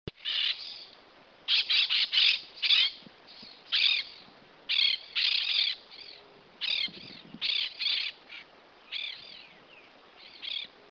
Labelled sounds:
Peach-fronted Parakeet (Eupsittula aurea)
- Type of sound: song
- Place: 6Brasília National Park, Brasília/DF., Brazil
- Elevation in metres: 1075
- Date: 2011-06-30 08:23